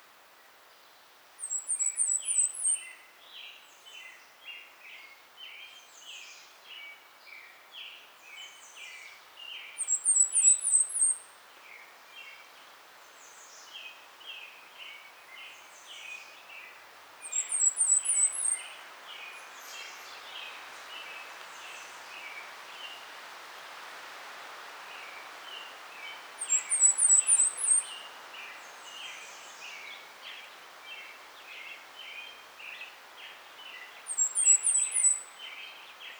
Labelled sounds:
Blackburnian Warbler (Setophaga fusca)
- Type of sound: song
- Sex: male
- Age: adult
- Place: Shenandoah NP, Lewis Mountain Campground, Page County, Virginia, United States
- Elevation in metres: 1100
- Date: 2023-05-19 14:00